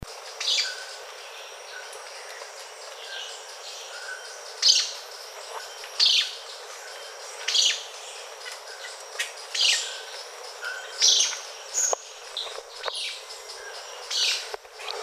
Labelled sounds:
Black-capped Foliage-gleaner (Philydor atricapillus)
- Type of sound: call
- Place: Brazil Folha Seca, Ubatuba, São Paulo, Brazil
- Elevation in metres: 120
- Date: 2012-01-06 09:30